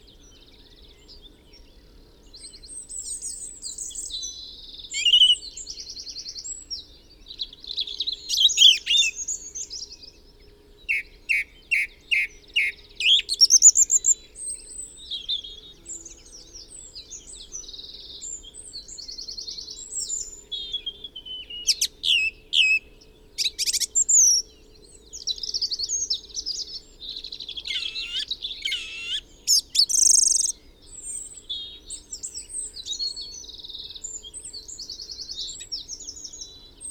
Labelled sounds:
Song Thrush (Turdus philomelos)
- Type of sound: song